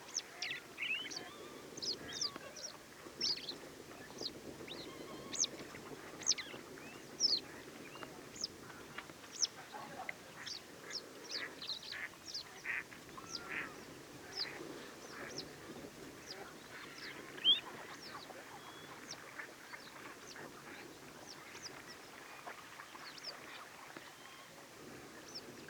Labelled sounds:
Citrine Wagtail (Motacilla citreola)
- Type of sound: flight call, song
- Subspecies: citreola
- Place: Zavkhan, Uvs, Mongolia
- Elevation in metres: 1100
- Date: 2022-09-05 18:30